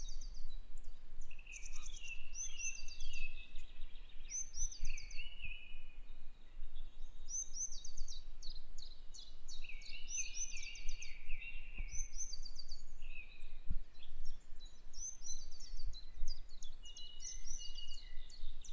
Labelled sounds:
Eurasian Blue Tit (Cyanistes caeruleus)
- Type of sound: song
- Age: adult
- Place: Dubrava, Brescki rajon, Brest Region, Belarus
- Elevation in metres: 160
- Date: 2021-05-13 06:30
- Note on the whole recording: Is this Eurasian Blue Tit? Chiff Chaff, Song Thrush and Golden Oriole are here too